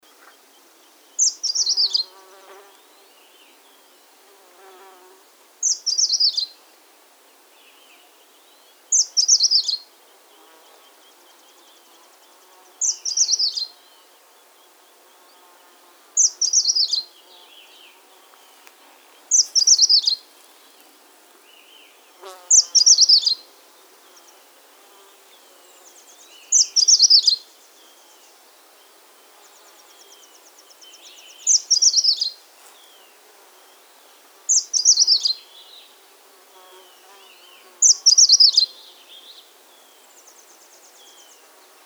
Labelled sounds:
Grey-sided Bush Warbler (Cettia brunnifrons)
- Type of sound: song
- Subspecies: umbratica
- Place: Emei Shan summit (Leshan), Sichuan, China
- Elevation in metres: 3000
- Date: 2014-05-28 10:40
- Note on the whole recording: Probably same individual as XC183926